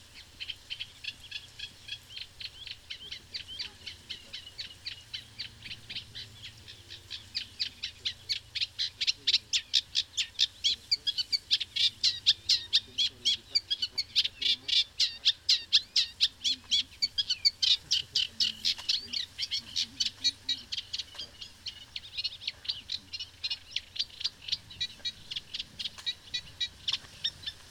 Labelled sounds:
Eurasian Reed Warbler (Acrocephalus scirpaceus)
- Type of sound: song
- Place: Lattes, Hérault, Occitanie, France
- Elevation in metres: 0
- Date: 2019-05-16 11:33